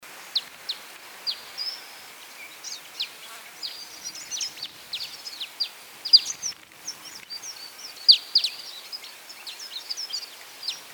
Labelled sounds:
Malachite Sunbird (Nectarinia famosa)
- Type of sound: call
- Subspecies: famosa
- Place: Cape of Good Hope NP, Western Cape, South Africa
- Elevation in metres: 120
- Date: 2019-10-18 11:02